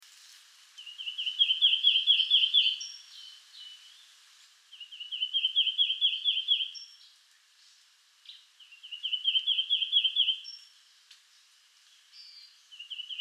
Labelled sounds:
Golden Vireo (Vireo hypochryseus)
- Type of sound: song
- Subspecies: hypochryseus
- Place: Tecuitata (pueblo), Nayarit, Mexico
- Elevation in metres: 500
- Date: 2019-04-27 10:06
- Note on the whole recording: different from any recorded earlier; singing from the canopy